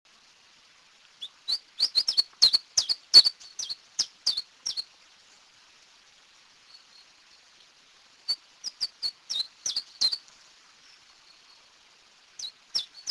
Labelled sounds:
Common Chiffchaff (Phylloscopus collybita)
- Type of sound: call, song
- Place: Doe Park Reservoir, Denholme, West Yorkshire, UK, United Kingdom
- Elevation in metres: 280
- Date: 2007-09-30
- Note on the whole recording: Mixed song of Chiffchaff & Willow Warbler